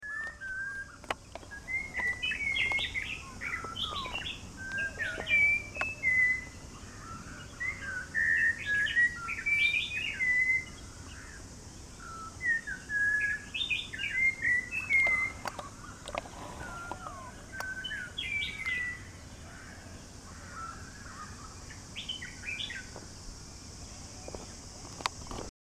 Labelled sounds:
Malabar Whistling Thrush (Myophonus horsfieldii)
- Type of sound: song
- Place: Manipal, India
- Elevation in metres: 117
- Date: 2011-05-04 06:05